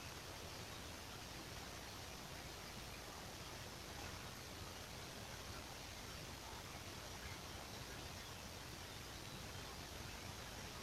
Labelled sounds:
Northern Raven (Corvus corax)